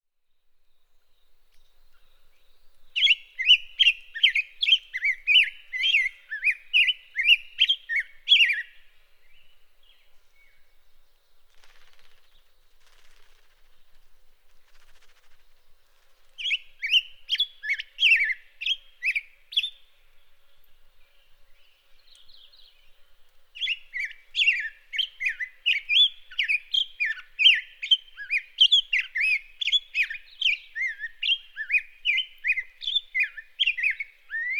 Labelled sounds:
Black-headed Grosbeak (Pheucticus melanocephalus)
- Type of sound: song
- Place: Cave Creek, Chiricahua Mountains, Cochise County, Arizona, United States
- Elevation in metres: 1570
- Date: 2008-07-11 08:32